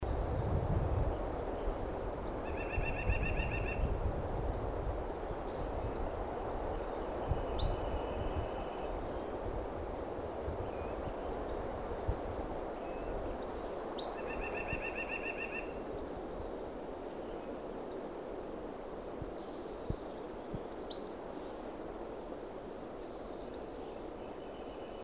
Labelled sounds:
Pacific-slope Flycatcher (Empidonax difficilis)
- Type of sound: call
- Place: La Corona Arriba, Sierra San Pedro Martir, Baja California, Mexico
- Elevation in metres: 2400
- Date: 2006-05-09